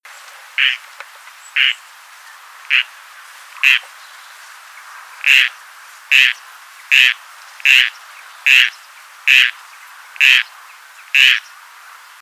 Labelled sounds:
Mediterranean Tree Frog (Hyla meridionalis)
- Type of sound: advertisement call
- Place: D779, Étang de Charnier, Étang de Crey, Camargue, France
- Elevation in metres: 0
- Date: 2017-02-26 22:00